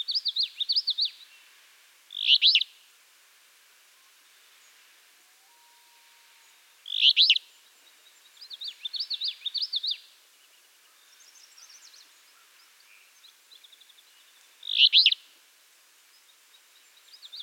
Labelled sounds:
Alder Flycatcher (Empidonax alnorum)
- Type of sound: song